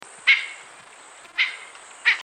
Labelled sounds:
Red-billed Spurfowl (Pternistis adspersus)
- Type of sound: Call
- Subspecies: mesicus
- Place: Waterberg Park, Namibia
- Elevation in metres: 1500
- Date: 2009-11-23 9:07